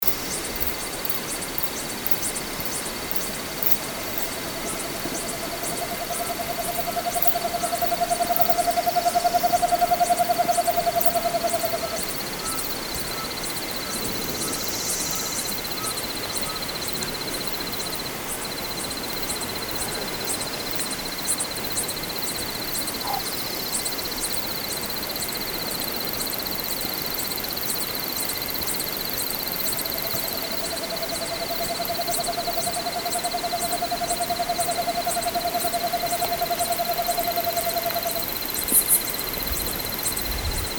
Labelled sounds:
Yungas Screech Owl (Megascops hoyi)
- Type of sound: song
- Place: San Lorenzo; on road Vallegrande - Masicurí, Santa Cruz, Bolivia
- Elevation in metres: 2300
- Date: 2018-02-24 20:30